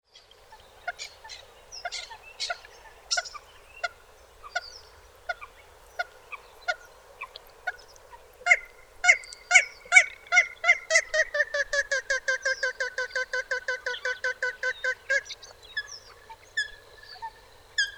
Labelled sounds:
Little Crake (Zapornia parva)
- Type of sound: song
- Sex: male
- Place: Nadrybie Lake after landslides in the mine called Baltic, Poland
- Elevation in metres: 170
- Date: 2016-04-15 19:00